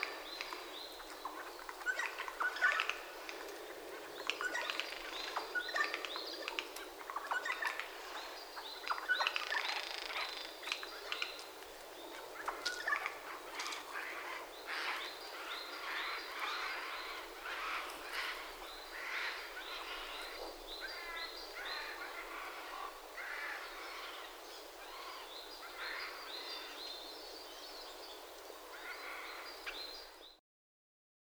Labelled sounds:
Eurasian Jay (Garrulus glandarius)
- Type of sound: call